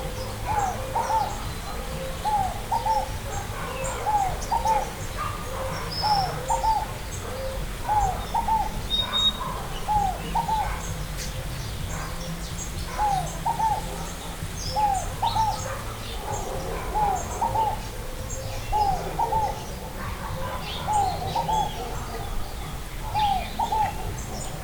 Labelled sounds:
Scaled Dove (Columbina squammata)
- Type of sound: song
- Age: adult
- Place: Sede campestre da ADUFG, Hidrolândia, Goiás, Brazil
- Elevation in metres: 750
- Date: 2023-06-24 9:09
- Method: in the hand